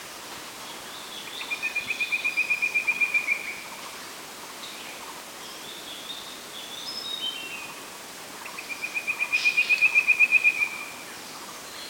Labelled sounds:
Large Woodshrike (Tephrodornis virgatus)
- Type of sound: song
- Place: Chiang Mai, Amphoe Mueang Chiang Mai, Chang Wat Chiang Mai, Thailand
- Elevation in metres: 1000
- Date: 1983-02-22 12:50
- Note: In canopy of forest at 1000m